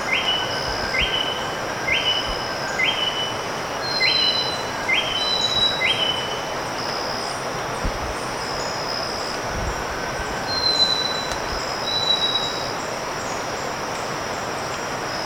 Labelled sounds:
Southern Nightingale-Wren (Microcerculus marginatus)
- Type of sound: song